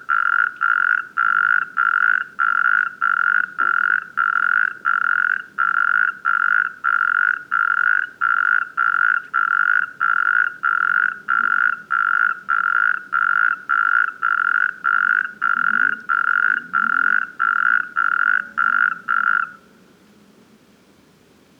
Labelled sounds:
Natterjack Toad (Epidalea calamita)
- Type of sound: advertisement call